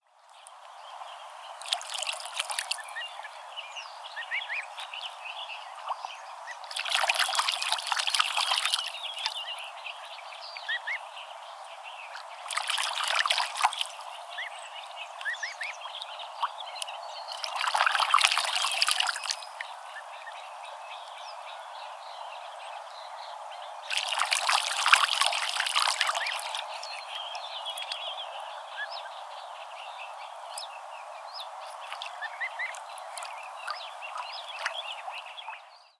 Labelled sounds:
Mute Swan (Cygnus olor)
- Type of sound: call
- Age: juvenile
- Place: Strobl, St. Wolfgang lake, Austria
- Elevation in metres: 540
- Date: 2012-05-19
- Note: at the shore of St. Wolfgang lake. Parents trampling on the water ground for getting food; juveniles calling